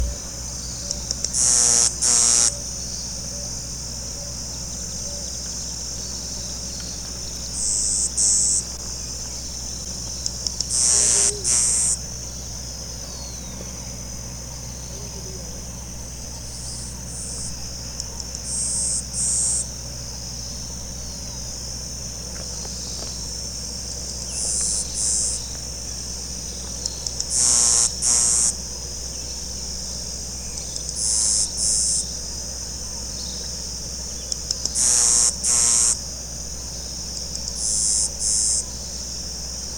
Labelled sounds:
Yellow-browed Sparrow (Ammodramus aurifrons)
- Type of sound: song
- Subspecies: apurensis
- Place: Apure, Hato el Cedral, Venezuela
- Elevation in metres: 80
- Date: 1992-11-02
- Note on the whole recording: Two birds counter-singing